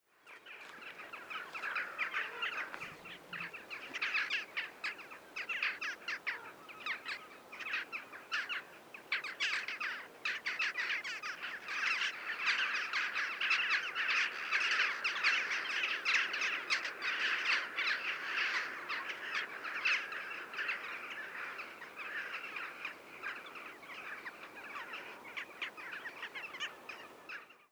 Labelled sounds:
Western Jackdaw (Coloeus monedula)
- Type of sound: call, flight call
- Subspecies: soemmerringii
- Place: Lange, Kambja Parish, Tartu maakond, Estonia
- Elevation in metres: 40
- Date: 2020-11-29 10:00
- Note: Large flock overhead near a rubbish tip. HPF